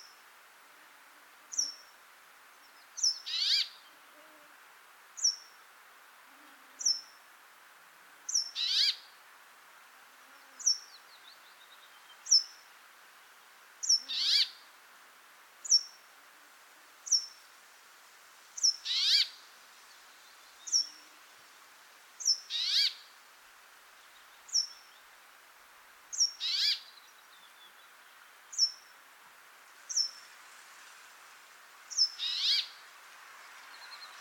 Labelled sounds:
Brambling (Fringilla montifringilla)